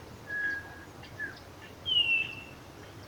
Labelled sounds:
Yellow-backed Oriole (Icterus chrysater)
- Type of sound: song
- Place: Universidad Pedagógica Nacional Sede Parque Nacional, Bogotá, Colombia
- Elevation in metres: 2700
- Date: 2016-10-04 07:24